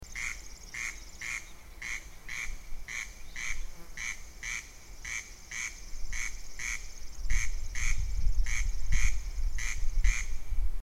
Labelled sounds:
Corn Crake (Crex crex)
- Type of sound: Song
- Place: Bialowieza Forest, Poland
- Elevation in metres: 100